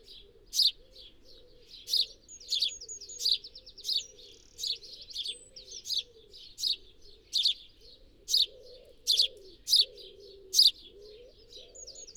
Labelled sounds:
House Sparrow (Passer domesticus)
- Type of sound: song